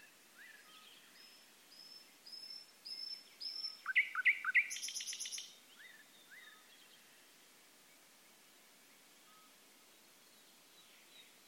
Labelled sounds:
Common Nightingale (Luscinia megarhynchos)
- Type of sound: song